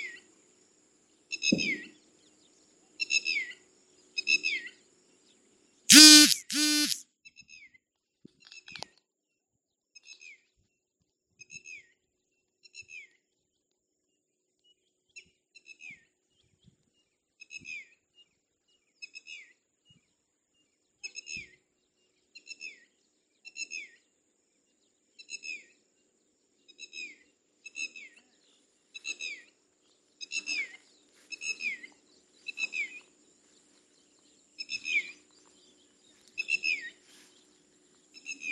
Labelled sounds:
Red-wattled Lapwing (Vanellus indicus)